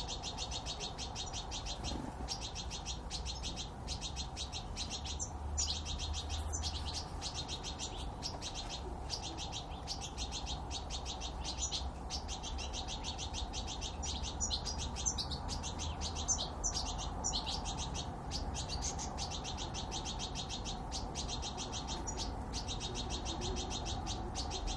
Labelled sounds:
European Goldfinch (Carduelis carduelis)